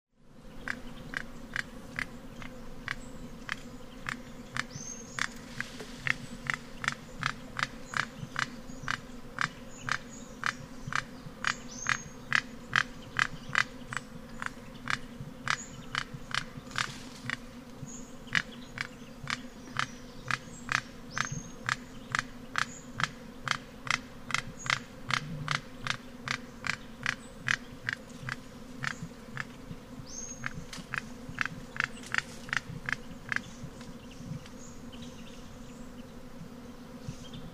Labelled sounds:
Horned Guan (Oreophasis derbianus)
- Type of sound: call
- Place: Unión Reforma, San Marcos, Guatemala
- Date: 2024-02-14 07:00